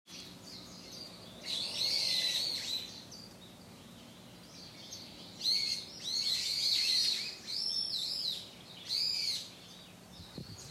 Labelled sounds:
Brown-eared Bulbul (Hypsipetes amaurotis)
- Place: Kobe, Hyogo, Japan
- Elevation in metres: 100
- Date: 2022-11-18 09:00
- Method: in the hand